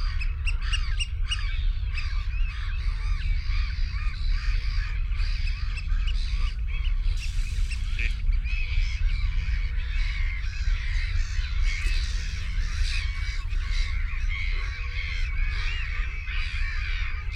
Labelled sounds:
Black-headed Gull (Chroicocephalus ridibundus)
- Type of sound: call